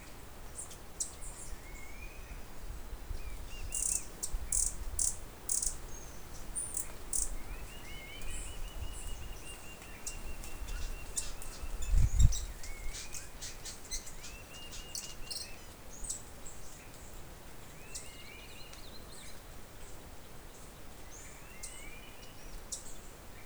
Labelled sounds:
Sapphire-spangled Emerald (Chionomesa lactea)
- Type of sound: call, song
- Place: Bocaina de Minas, Minas Gerais, Brazil
- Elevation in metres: 1100
- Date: 2023-07-02 07:00